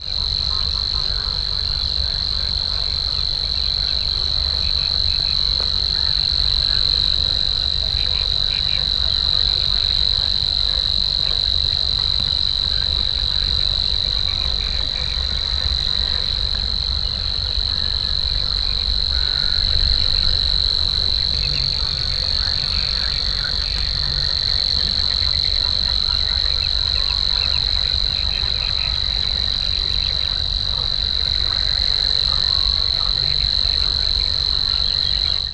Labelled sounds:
Savi's Warbler (Locustella luscinioides)
- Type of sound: song
- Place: Gemeinde Illmitz (near Illmitz), Neusiedl am See, Burgenland, Austria
- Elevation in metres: 120
- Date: 2018-04-23 05:30